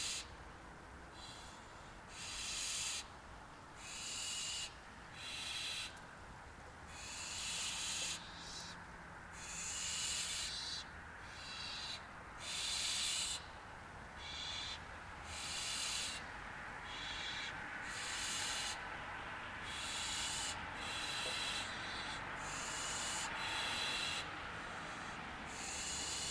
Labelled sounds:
Western Barn Owl (Tyto alba)